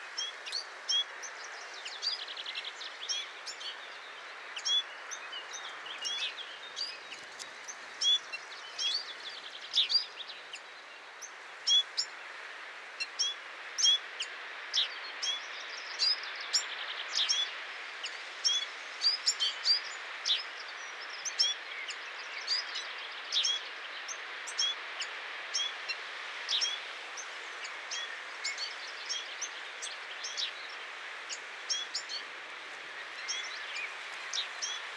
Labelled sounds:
Citril Finch (Carduelis citrinella)
- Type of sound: call
- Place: Le Reposoir, Haute-Savoie, Auvergne-Rhône-Alpes, France
- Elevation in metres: 1800
- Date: 2020-06-06 17:00